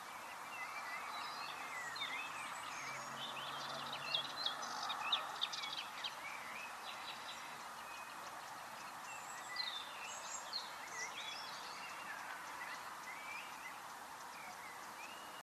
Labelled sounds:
Melodious Warbler (Hippolais polyglotta)